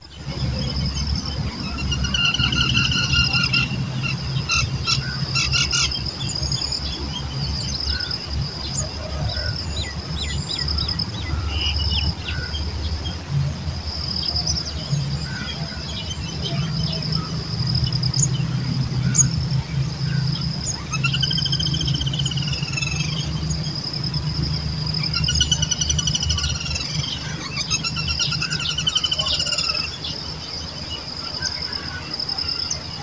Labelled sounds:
Black-rumped Flameback (Dinopium benghalense)
- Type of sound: call, song
- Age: adult
- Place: Peringassery, Theni, Tamil Nadu, India
- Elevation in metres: 380
- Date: 2021-04-10 06:30